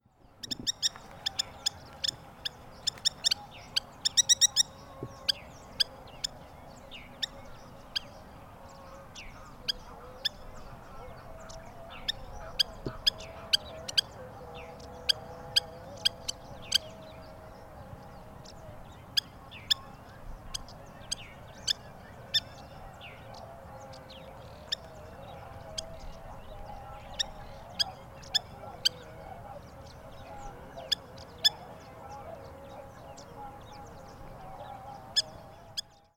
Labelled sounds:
Spur-winged Lapwing (Vanellus spinosus)
- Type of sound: alarm call, call
- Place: Ziway, East Shewa, Oromia, Ethiopia
- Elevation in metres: 1600
- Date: 2019-03-31 07:30